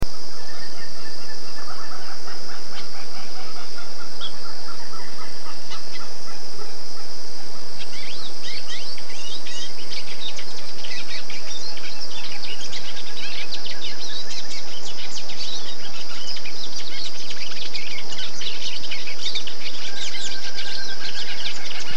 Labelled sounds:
Hooded Siskin (Spinus magellanicus)
- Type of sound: call, song
- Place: Reserva Ecológica de Guapiaçu, RJ, Brazil
- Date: 2007-06-04 10:00